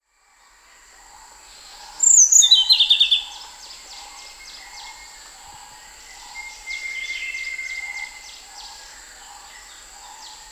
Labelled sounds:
Blue-throated Blue Flycatcher (Cyornis rubeculoides)
- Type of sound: song
- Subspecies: dialilaemus
- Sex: male
- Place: Song Thai (Maharaj), Thung Yai Naresuan Wildlife Sanctuary, Thailand
- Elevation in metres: 480
- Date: 2015-04-12 08:15
- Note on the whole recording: This individual resembled C.r. rubeculoides as the orange throat notch was nearly invisible. Chest pattern resembled Tickell's with clear straight line separating white stomach from orangish chest with no apparent colouration on flanks. Same individual as XC236787, XC236789, XC236792